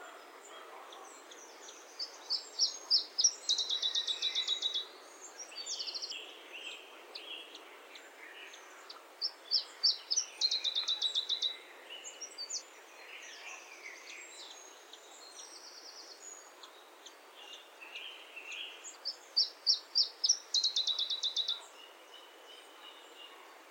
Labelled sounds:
Iberian Chiffchaff (Phylloscopus ibericus)
- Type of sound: song
- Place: Amsterdam, Amsterdam, Noord-Holland, Netherlands
- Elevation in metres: 0
- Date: 2013-06-05 11:46